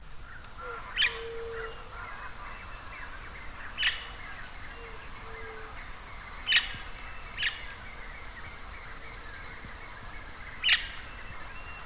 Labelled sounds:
Scaly-headed Parrot (Pionus maximiliani)
- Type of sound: call
- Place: Pantanal, Pixaim area, Mato Grosso, Brazil
- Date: 2005-08-01 07:45
- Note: ID certainty 100%. (Archiv. tape 379 side A track 28 seq. C)